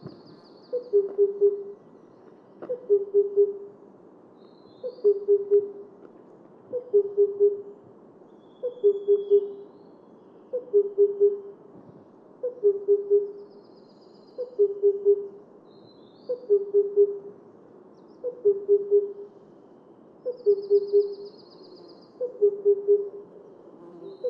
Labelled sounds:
Himalayan Cuckoo (Cuculus saturatus)
- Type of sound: song